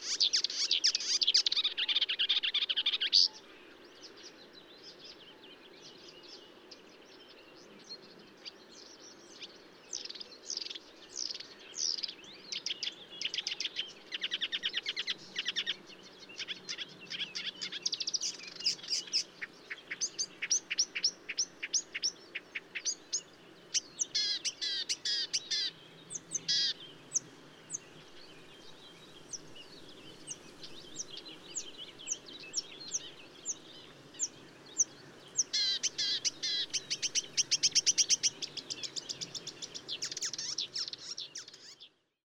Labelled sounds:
Marsh Warbler (Acrocephalus palustris)
- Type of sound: song